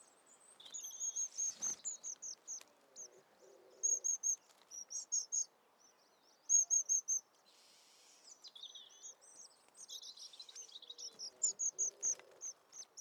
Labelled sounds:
Long-tailed Tit (Aegithalos caudatus)